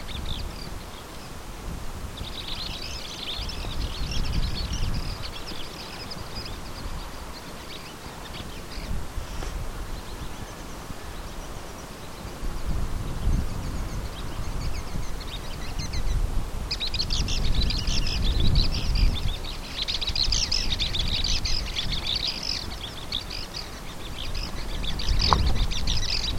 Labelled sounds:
Mountain Swiftlet (Aerodramus hirundinaceus)